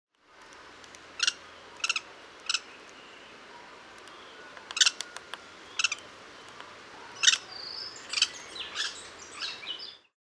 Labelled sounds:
Eastern Grey Woodpecker (Dendropicos spodocephalus)
- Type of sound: call
- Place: Negash lodge, Ethiopia
- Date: 2015-12-21 10:00